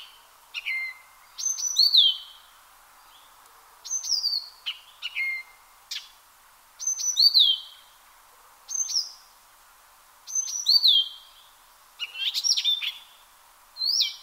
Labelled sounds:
Blyth's Reed Warbler (Acrocephalus dumetorum)